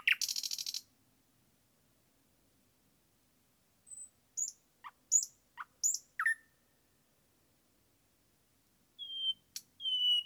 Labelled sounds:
Thrush Nightingale (Luscinia luscinia)
- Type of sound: song